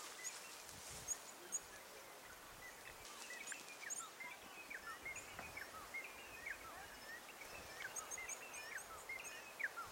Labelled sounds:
Red-cheeked Cordon-bleu (Uraeginthus bengalus)
- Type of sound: flight call, song
- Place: Ol Pajeta Conservancy, Laikipia, Kenya
- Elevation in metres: 1800
- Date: 2015-05-03 09:00